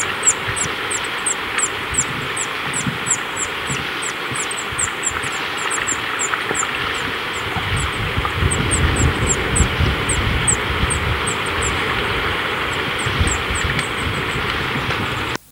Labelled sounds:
Masked Mountain Tanager (Tephrophilus wetmorei)
- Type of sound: call